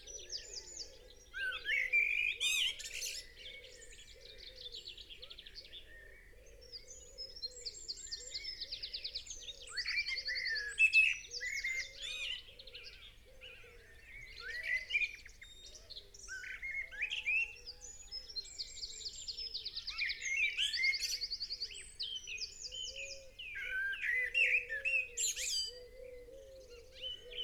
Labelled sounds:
Common Blackbird (Turdus merula)
- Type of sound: song